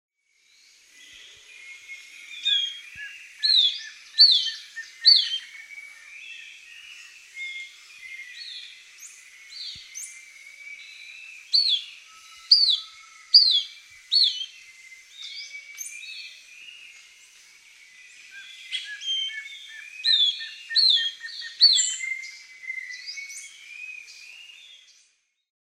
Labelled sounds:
Grey-crowned Flatbill (Tolmomyias poliocephalus)
- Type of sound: song
- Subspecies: klagesi
- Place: Caño Colorado, Monagas 0 -, Venezuela
- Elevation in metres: 20
- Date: 1994-03-31